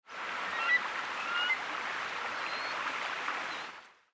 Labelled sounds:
Bald Eagle (Haliaeetus leucocephalus)
- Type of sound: call
- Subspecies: leucocephalus
- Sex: female
- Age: adult
- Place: Near confluence of Salt & Verde Rivers, Maricopa County, Arizona, United States
- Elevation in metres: 400
- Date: 2009-03-24 17:27
- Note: Call given by adult female perched next to her mate in a cottonwood by the Salt River. Water noise in background partially filtered down